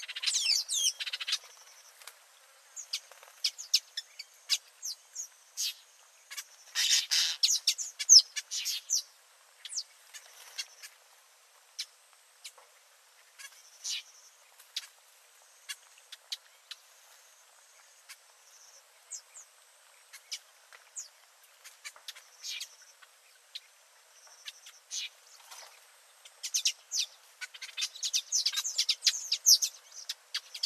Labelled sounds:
Black-headed Weaver (Ploceus melanocephalus)